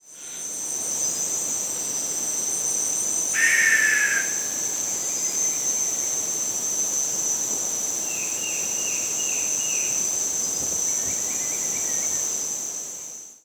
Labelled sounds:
Golden-green Woodpecker (Piculus chrysochloros)
- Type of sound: song
- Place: Montagne des chevaux - Roura, French Guiana
- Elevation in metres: 110
- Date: 2023-07-04 18:30